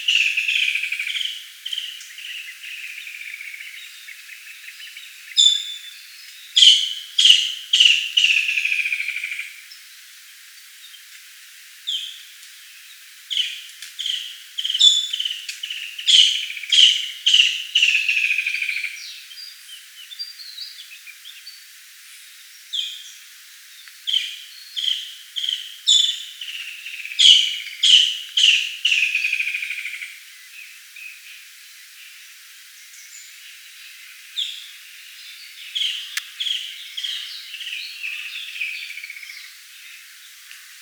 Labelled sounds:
Mangrove Kingfisher (Halcyon senegaloides)
- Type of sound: song